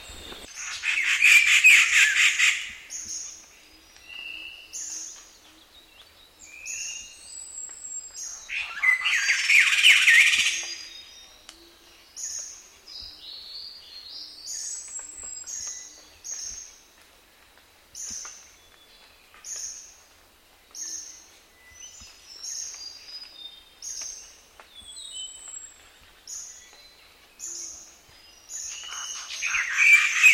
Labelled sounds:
Malia (Malia grata)
- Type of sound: call
- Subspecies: stresemanni
- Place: Lore Lindu National Park, Sulawesi, Indonesia
- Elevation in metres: 1900
- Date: 2013-09-28 10:30